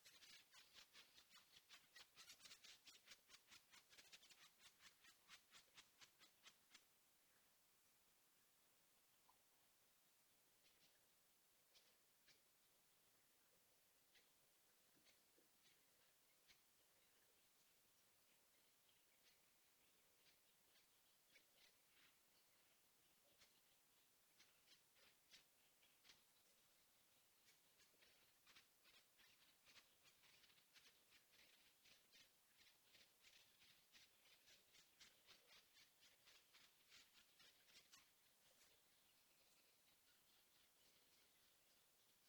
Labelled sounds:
Eurasian Reed Warbler (Acrocephalus scirpaceus)
- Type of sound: song